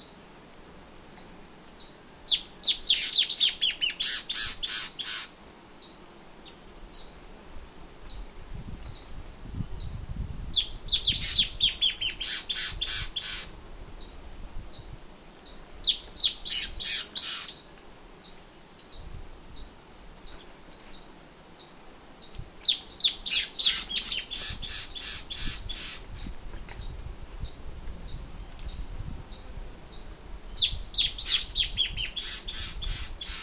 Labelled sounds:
Streak-headed Antbird (Drymophila striaticeps)